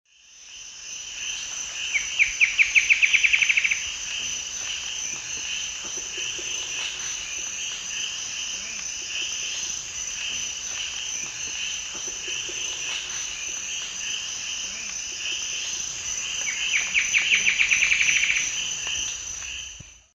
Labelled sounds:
Dugand's Antwren (Herpsilochmus dugandi)
- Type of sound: song
- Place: Sucumbíos: Cuyabeno Faunistic Reserve, Ecuador
- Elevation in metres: 210